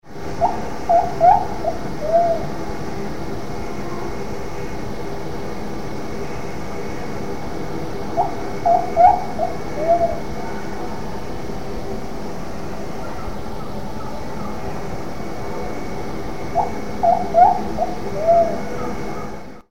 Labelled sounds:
Plumbeous Pigeon (Patagioenas plumbea)
- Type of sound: song
- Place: Estação Ecológica Juréia-Itatins, Peruíbe, São Paulo -SP, Brazil
- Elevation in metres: 6
- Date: 1991-09-01 09:00